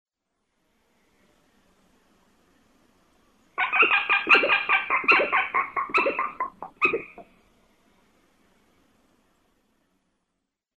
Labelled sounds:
Spot-flanked Gallinule (Porphyriops melanops)
- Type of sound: song
- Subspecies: crassirostris
- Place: La Rinconada (3km al SW de Saladillo), Saladillo, Buenos Aires, Argentina
- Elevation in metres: 45
- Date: 2001-10-13